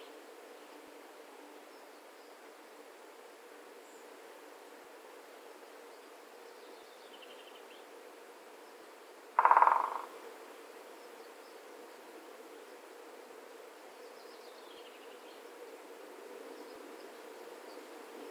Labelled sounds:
Great Spotted Woodpecker (Dendrocopos major)